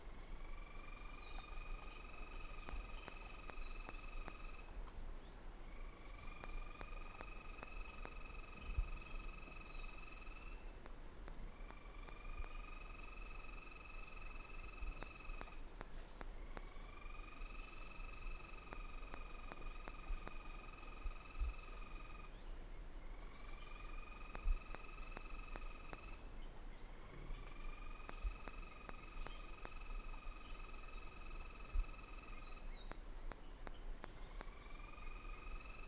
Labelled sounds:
Spillmann's Tapaculo (Scytalopus spillmanni)